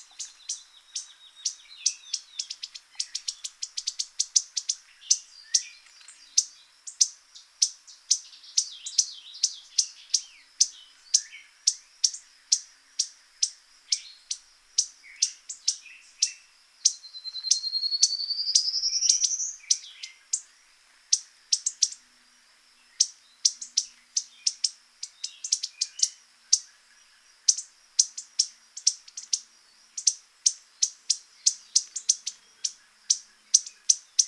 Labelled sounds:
Indigo Bunting (Passerina cyanea)
- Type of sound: alarm call